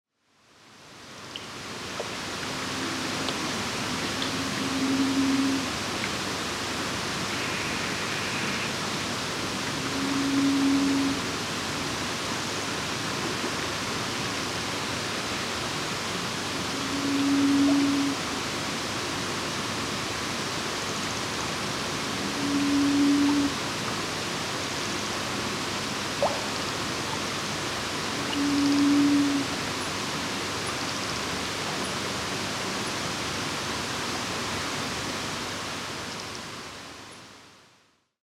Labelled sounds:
Little Buttonquail (Turnix velox)
- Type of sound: song
- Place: Mount Wood Homestead area, Sturt NP, New South Wales, Australia
- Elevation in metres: 130
- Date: 2020-08-27 23:00
- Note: Slow, drawn out notes